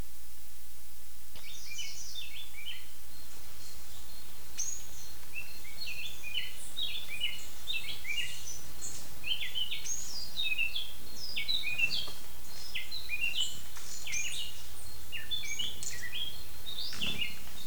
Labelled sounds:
Grey-breasted Wood Wren (Henicorhina leucophrys)
- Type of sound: song
- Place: Parque Regional Barbas-Bremen, Filandia, Quindio. Sector Bremen-La Popa, Colombia
- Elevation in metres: 1800
- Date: 2007-11-12 07:20
- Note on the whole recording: Ref: OHM005B 2418. Second part of XC130119. Two birds in Scrub. Low Montane Forest. 25m distace to Mic. Natural Vocalization